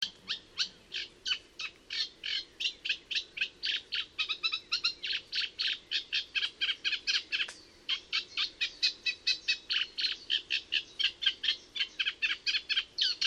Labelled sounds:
Eurasian Reed Warbler (Acrocephalus scirpaceus)
- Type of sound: song
- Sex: male
- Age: adult
- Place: Kleiner Dolgensee, Herzfelde, Uckermark, Brandenburg, Germany
- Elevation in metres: 60
- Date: 2021-06-22 14:00